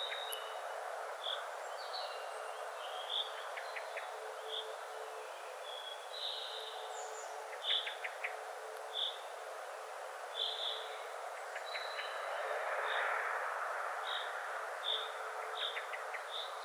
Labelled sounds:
Common Chaffinch (Fringilla coelebs)